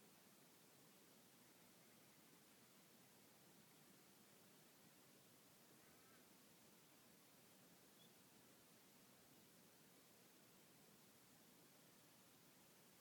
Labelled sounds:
Noisy Scrubbird (Atrichornis clamosus)
- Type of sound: song